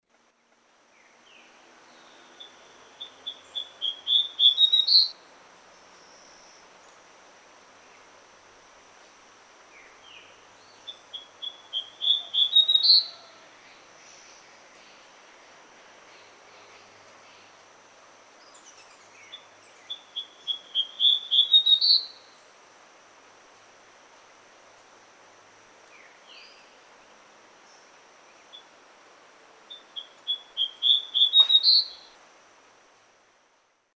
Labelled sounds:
Grey-and-gold Warbler (Myiothlypis fraseri)
- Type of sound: song
- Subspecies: fraseri
- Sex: male
- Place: Loja: Reserva Jorupe ca. 4 km E Macará, Ecuador
- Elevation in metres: 600